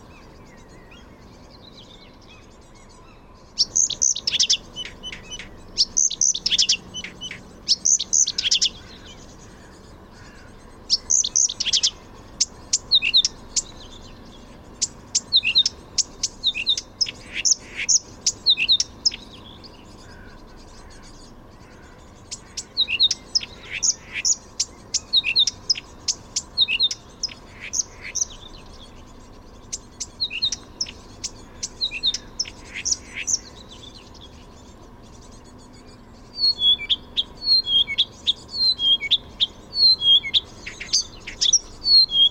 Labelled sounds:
Blyth's Reed Warbler (Acrocephalus dumetorum)
- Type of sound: song